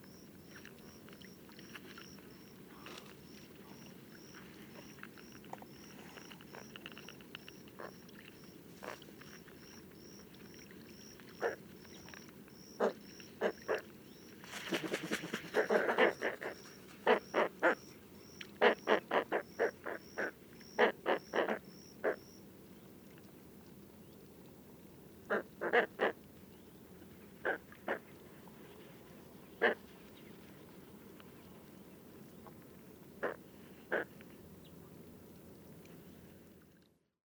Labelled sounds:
Roseate Spoonbill (Platalea ajaja)